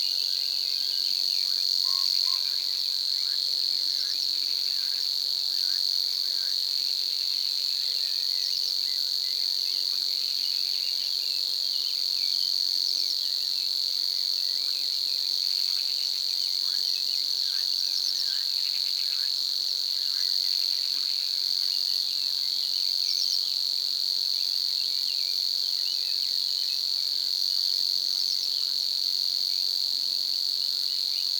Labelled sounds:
Savi's Warbler (Locustella luscinioides)